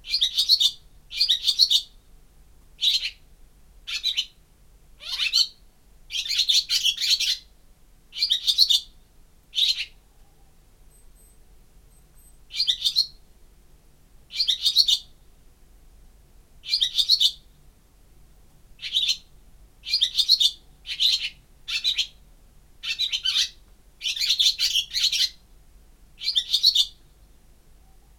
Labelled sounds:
Barn Swallow (Hirundo rustica)
- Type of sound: call